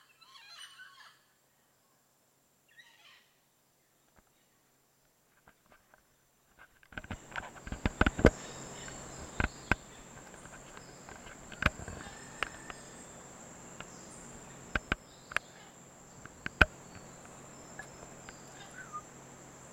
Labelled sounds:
Southern Mealy Amazon (Amazona farinosa)
- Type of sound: song